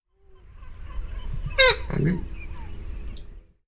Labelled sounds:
Western Swamphen (Porphyrio porphyrio)
- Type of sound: call
- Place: Estany d'Ivars-Vilasana, El Pla d'Urgell, Catalunya, Spain
- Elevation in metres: 240
- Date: 2020-01-04 10:30